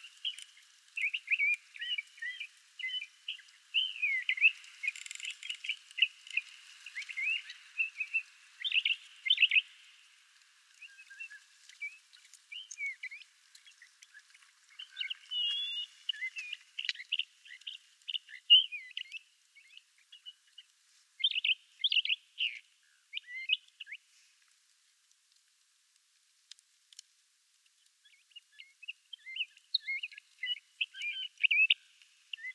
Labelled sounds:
LeConte's Thrasher (Toxostoma lecontei)
- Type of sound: song